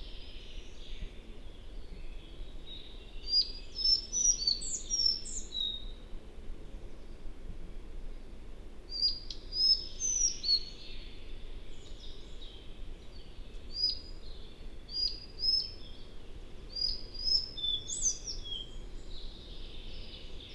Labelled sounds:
Collared Flycatcher (Ficedula albicollis)